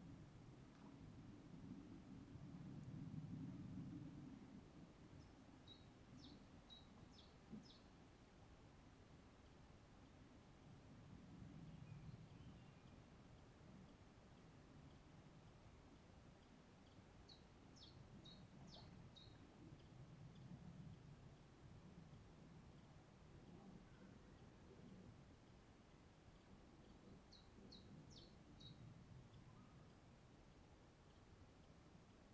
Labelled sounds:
Common Chiffchaff (Phylloscopus collybita)